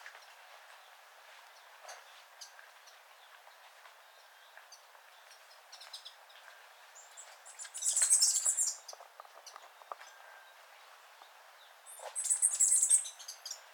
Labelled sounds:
Common Bush Tanager (Chlorospingus flavopectus)
- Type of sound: song